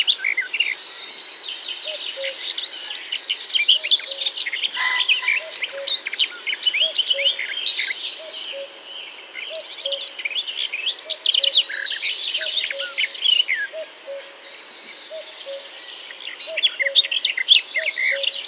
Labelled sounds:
Garden Warbler (Sylvia borin)
- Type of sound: song
- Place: Les Bréviaires, Yvelines, Île-de-France, France
- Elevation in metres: 170
- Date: 2018-04-28 07:00